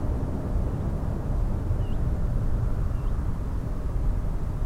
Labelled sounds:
Willow Warbler (Phylloscopus trochilus)
- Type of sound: nocturnal flight call
- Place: Fléron, Liège, Wallonie, Belgium
- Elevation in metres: 200
- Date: 2022-06-29 02:22